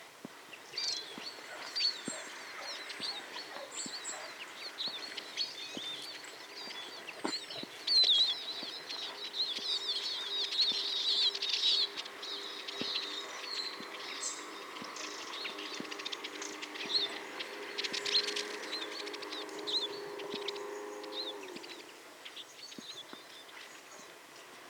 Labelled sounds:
Eurasian Siskin (Spinus spinus)
- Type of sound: alarm call, call, flight call
- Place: Ouessant, Finistère, Bretagne, France
- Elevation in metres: 30
- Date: 2017-11-01 09:00